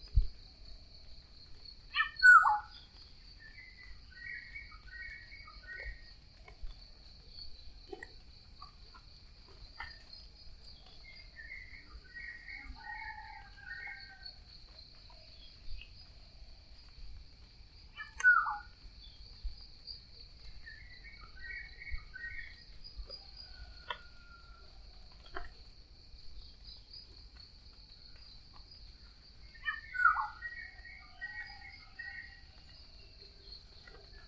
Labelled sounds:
Black-hooded Oriole (Oriolus xanthornus)
- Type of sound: call